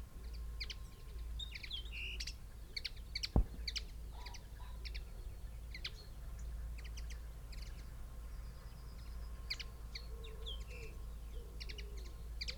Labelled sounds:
Common Linnet (Linaria cannabina)
- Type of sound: song